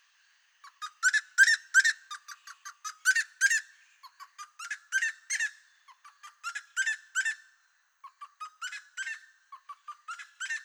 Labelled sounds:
Russet-naped Wood Rail (Aramides albiventris)